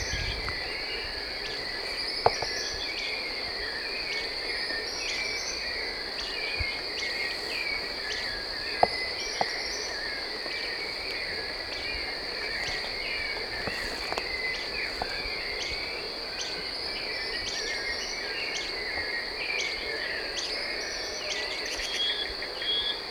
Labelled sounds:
Coopmans's Elaenia (Elaenia brachyptera)
- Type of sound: dawn song
- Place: Mindo (near San Carlos), Cantón San Miguel de Los Bancos, Pichincha, Ecuador
- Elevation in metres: 1300
- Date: 2022-12-28 05:57